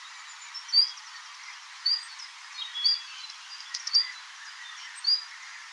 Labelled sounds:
Common Chiffchaff (Phylloscopus collybita)
- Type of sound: aberrant, call
- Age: adult
- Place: Middleton Lakes RSPB, Staffordshire, England, United Kingdom
- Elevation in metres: 60
- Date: 2023-04-09 08:00
- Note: Aberrant call, rather tristis-like, repeated regularly. Bird collecting nesting material